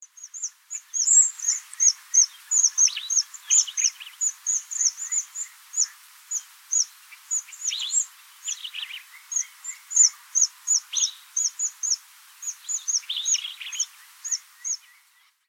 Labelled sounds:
Swee Waxbill (Coccopygia melanotis)
- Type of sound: call
- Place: Sibuya Private Reserve, Port Alfred, Western District, Eastern Cape, South Africa
- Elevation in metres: 40
- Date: 2017-06-05 09:24
- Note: Flock feeding from seeding grass near roadside